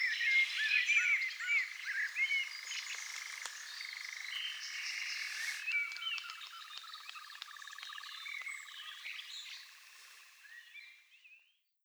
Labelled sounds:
European Nightjar (Caprimulgus europaeus)
- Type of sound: alarm call, song
- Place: Arrondissement de Prades (near Arboussols), Pyrénées-Orientales, Occitanie, Sainte Eulalie, France
- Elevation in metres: 650
- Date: 2022-05-11 21:34